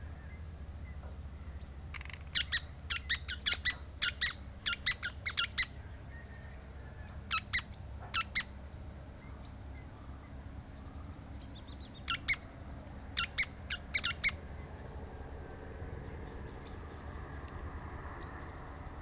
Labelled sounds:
Hoary-throated Spinetail (Synallaxis kollari)
- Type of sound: song
- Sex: female, male
- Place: left bank of Rio Uraricuera, just east of BR-174, Roraima, Brazil
- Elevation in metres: 80
- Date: 2013-02-04 06:23
- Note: Distance to mic. 4m. Brief duet of pair in response to playback of call (at least at this season, this species found to be much more responsive to call than to song)